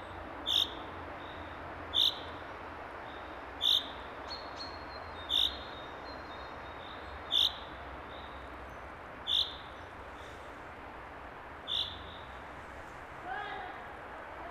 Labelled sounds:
Common Chaffinch (Fringilla coelebs)